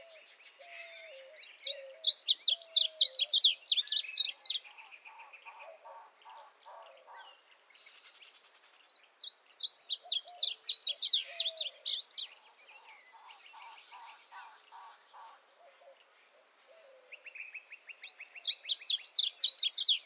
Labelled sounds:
Varied Bunting (Passerina versicolor)
- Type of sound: song